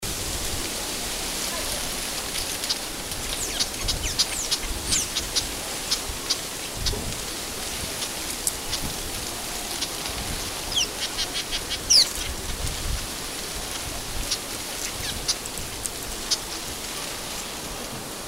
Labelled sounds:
Orange Weaver (Ploceus aurantius)
- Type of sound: call, song
- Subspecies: aurantius
- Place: Hans Botel Cottage, Kakum, Ghana
- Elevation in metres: 100
- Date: 2010-03-03
- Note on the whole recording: The colony at Hans Botel Cottage